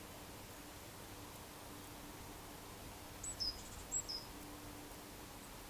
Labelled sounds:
Great Tit (Parus major)
- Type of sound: call
- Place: Great Britain (near Warminster), Wiltshire, England, United Kingdom
- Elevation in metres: 110
- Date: 2021-03-01 17:30
- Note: I think this maybe Great Tit or perhaps Chaffinch